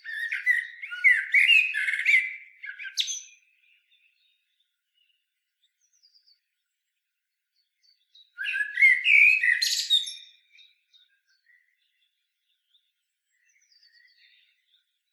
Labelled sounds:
Common Blackbird (Turdus merula)
- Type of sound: song